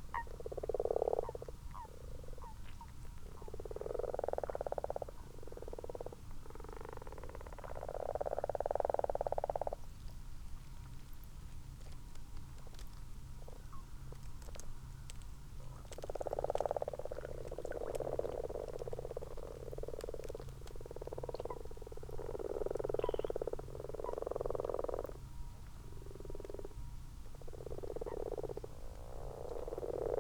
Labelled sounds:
Common Frog (Rana temporaria)
- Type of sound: advertisement call